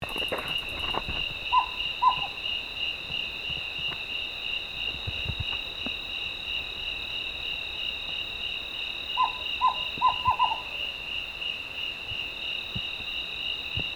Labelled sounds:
Western Screech Owl (Megascops kennicottii)
- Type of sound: song
- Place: Oracle, Pinal County, Arizona, United States
- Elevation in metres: 1400
- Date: 2019-07-27 00:30
- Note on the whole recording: About 15m away in riparian woodland